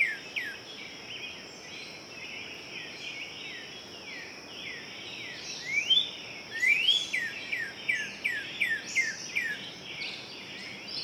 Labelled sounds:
Northern Cardinal (Cardinalis cardinalis)
- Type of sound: song